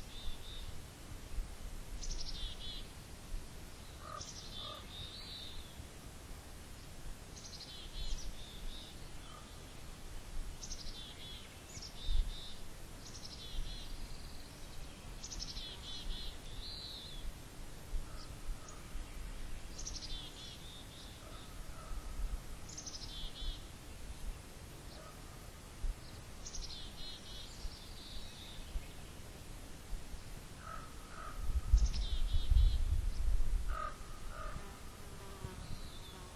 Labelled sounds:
Black-capped Chickadee (Poecile atricapillus)
- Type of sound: call